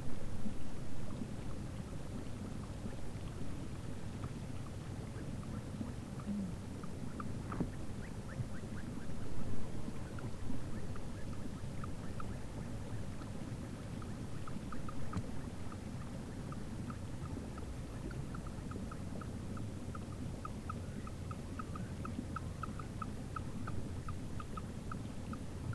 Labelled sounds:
Andean Goose (Chloephaga melanoptera)
- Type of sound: call